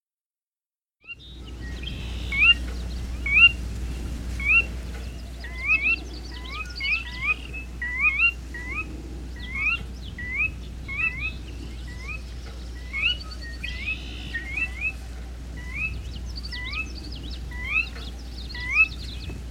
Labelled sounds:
Sora (Porzana carolina)
- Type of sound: call, song
- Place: Vanderhoof, Bulkley-Nechako, British Columbia, Canada
- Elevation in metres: 750
- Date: 2019-05-19 14:00
- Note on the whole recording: Recorded in a marshy low area adjacent to farm field surrounded by mixed forest